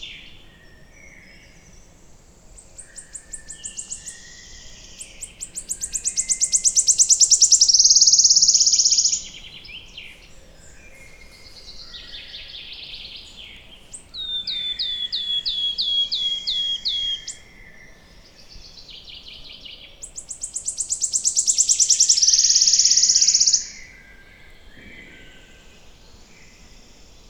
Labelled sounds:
Wood Warbler (Phylloscopus sibilatrix)
- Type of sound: song